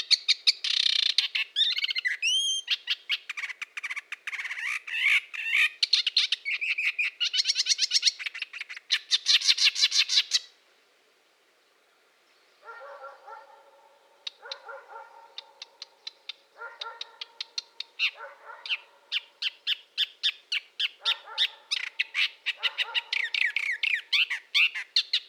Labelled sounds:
Thick-billed Warbler (Arundinax aedon)
- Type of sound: song